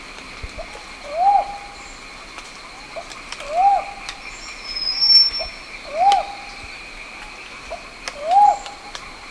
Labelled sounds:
Sultan's Cuckoo-Dove (Macropygia doreya)
- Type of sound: call
- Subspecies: albicapilla
- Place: North Taliabu, Kepulauan Sula, North Maluku, Indonesia
- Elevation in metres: 1300
- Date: 2013-12-12 09:00